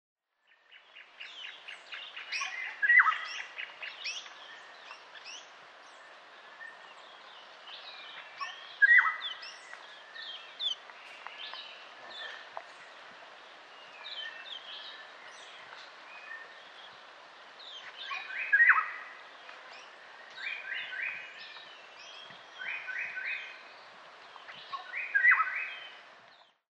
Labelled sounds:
Black-headed Oriole (Oriolus larvatus)
- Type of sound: song
- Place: Xumeni Forest, Kwazulu-Natal, South Africa
- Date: 2014-10-29 10:00